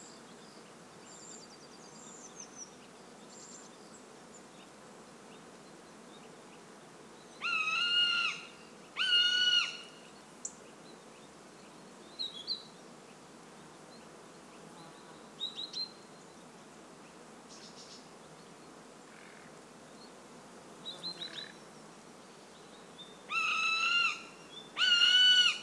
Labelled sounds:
Common Buzzard (Buteo buteo)
- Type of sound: begging call